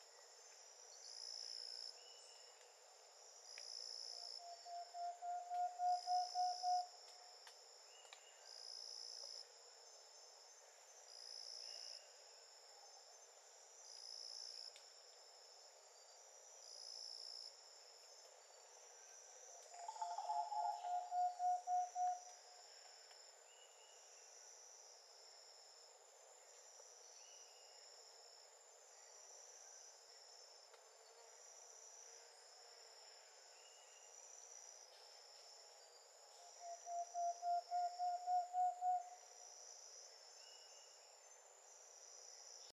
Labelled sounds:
Thrush-like Antpitta (Myrmothera campanisona)
- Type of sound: song